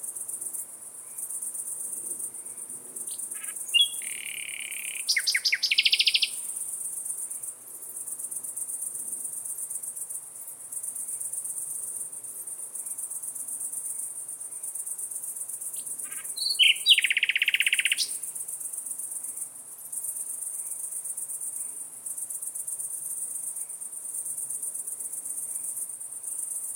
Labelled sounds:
Common Nightingale (Luscinia megarhynchos)
- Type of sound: song